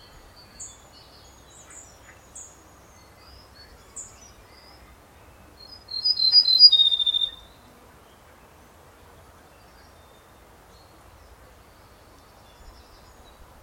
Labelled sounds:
Ortolan Bunting (Emberiza hortulana)
- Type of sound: song